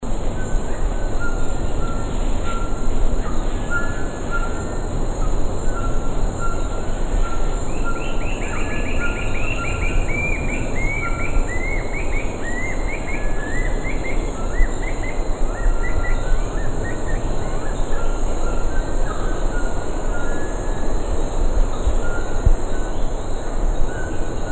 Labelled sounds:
Brown-banded Puffbird (Notharchus ordii)
- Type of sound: song
- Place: Pousada Rio Azul, PA, Brazil
- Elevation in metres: 220
- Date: 2007-07-30 17:26